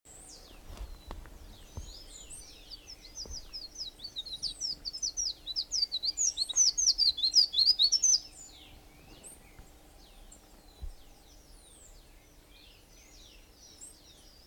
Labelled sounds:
Golden-fronted Whitestart (Myioborus ornatus)
- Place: La Cristalina, Colombia
- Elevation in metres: 3100
- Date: 2002-02-22